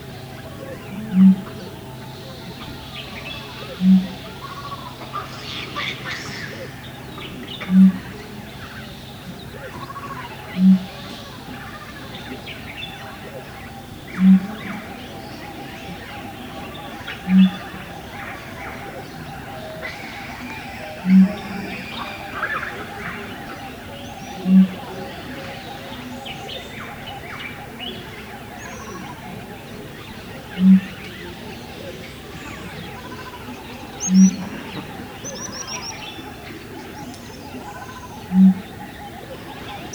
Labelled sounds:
Abyssinian Ground Hornbill (Bucorvus abyssinicus)
- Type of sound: song